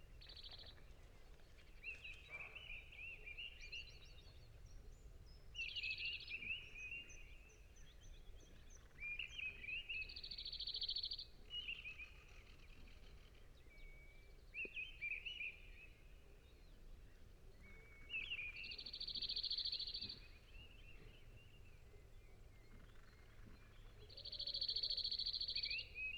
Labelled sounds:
Cirl Bunting (Emberiza cirlus)